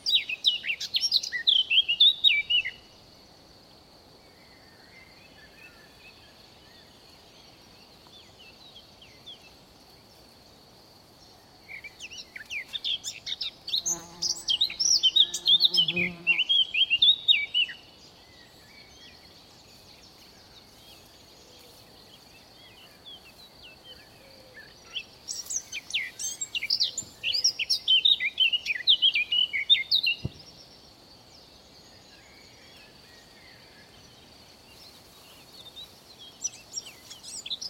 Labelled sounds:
Eurasian Blackcap (Sylvia atricapilla)
- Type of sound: song